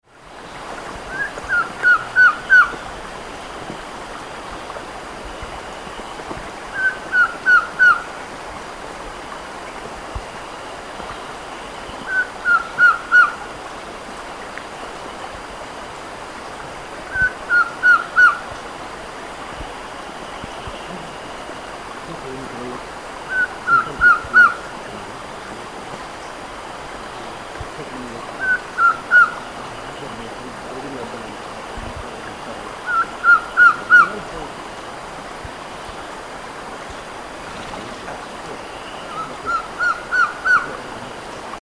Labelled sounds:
Masked Trogon (Trogon personatus)
- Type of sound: song
- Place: Wayqecha, Manu Road, Cusco, Peru
- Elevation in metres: 2650
- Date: 2011-10-04 9:59
- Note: Male after human immitation